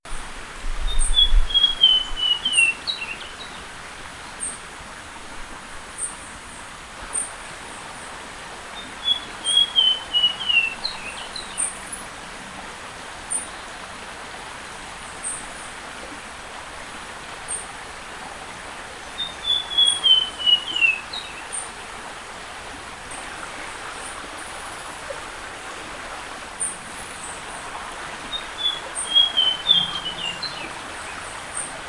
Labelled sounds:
Blue-black Grosbeak (Cyanoloxia cyanoides)
- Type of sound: song
- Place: Camino de Peñas Blancas, Torti, Panama
- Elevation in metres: 200
- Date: 2017-12-21 10:29
- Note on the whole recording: Singing from brush alongside a creek